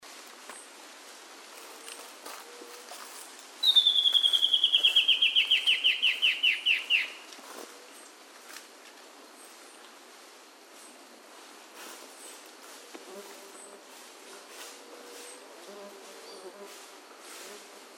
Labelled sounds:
White-bellied Antbird (Myrmeciza longipes)
- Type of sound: song
- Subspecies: longipes
- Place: Hato Pinero, Laguna Grande, Cojedes, Venezuela
- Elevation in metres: 70
- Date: 2008-01-26 12:00